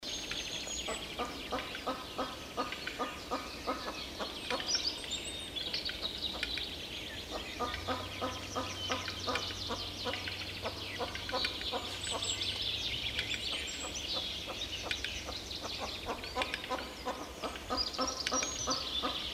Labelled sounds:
Western Capercaillie (Tetrao urogallus)
- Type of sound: call, song
- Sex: female, male
- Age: adult
- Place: Pojorâta, Comuna Pojorâta, Județul Suceava, Romania
- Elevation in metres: 1400
- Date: 2016-04-24 06:30